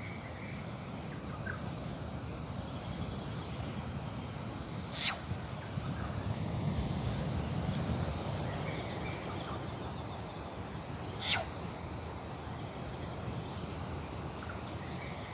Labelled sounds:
Pheasant Coucal (Centropus phasianinus)
- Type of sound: alarm call